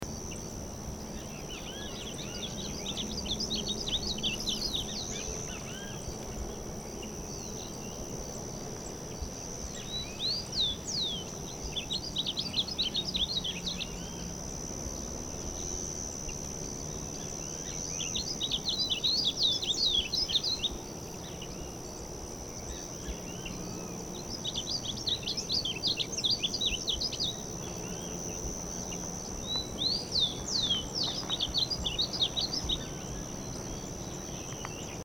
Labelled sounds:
Glaucous-blue Grosbeak (Cyanoloxia glaucocaerulea)
- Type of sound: song
- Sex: male
- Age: adult
- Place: São José dos Pinhais, São José dos Pinhais, Paraná, Brazil
- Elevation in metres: 900
- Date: 2021-01-09 07:30